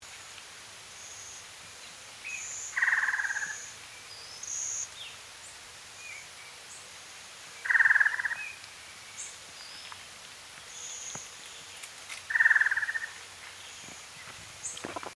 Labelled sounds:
Black-backed Antshrike (Thamnophilus melanonotus)
- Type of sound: call
- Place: Ecoparque los Besotes, Valledupar, Cesar, Colombia
- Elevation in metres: 220
- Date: 2019-10-23 06:30
- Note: About 15m away in lowland forest